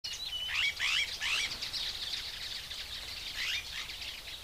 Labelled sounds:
Iberian Magpie (Cyanopica cooki)
- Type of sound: call
- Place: arroyo algarbe, hinojos, huelva, andalucía, Spain
- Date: 2016-01-14